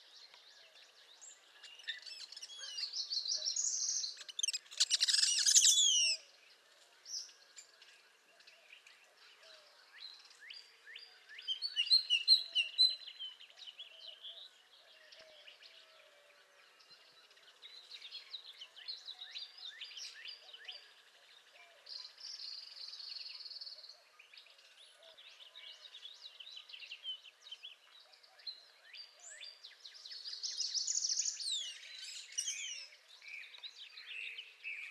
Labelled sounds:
Tropical Parula (Setophaga pitiayumi)
- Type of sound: song